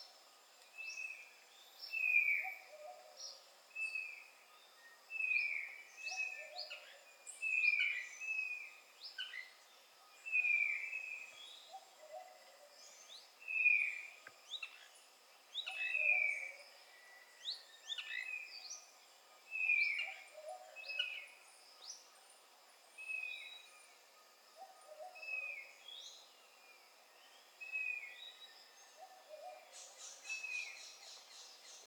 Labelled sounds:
Slaty-capped Shrike-Vireo (Vireolanius leucotis)
- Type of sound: song